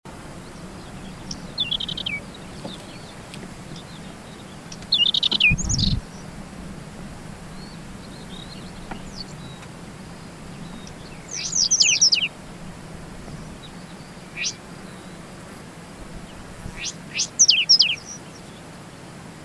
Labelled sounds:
Whinchat (Saxicola rubetra)
- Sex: male
- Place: Pitões das Junias, Montalegre, Vila Real, Portugal
- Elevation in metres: 1100
- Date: 2015-06-21 07:00